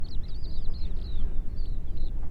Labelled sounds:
Oriental Skylark (Alauda gulgula)
- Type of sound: flight call
- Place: Wamm Farms, Dibba Al Fujairah, Fujairah, United Arab Emirates
- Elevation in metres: 20
- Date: 2022-10-08 10:00